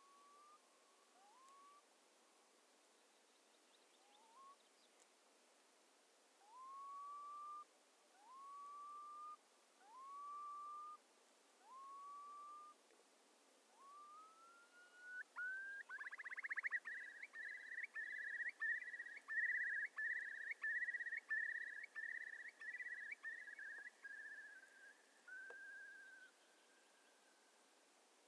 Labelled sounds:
Eurasian Curlew (Numenius arquata)